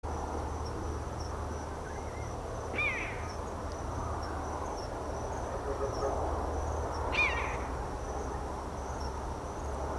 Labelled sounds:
Common Buzzard (Buteo buteo)
- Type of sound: call
- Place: Yashkul', Yashkulsky District, Republic of Kalmykia, Russian Federation
- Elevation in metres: -10
- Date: 2023-09-11 17:30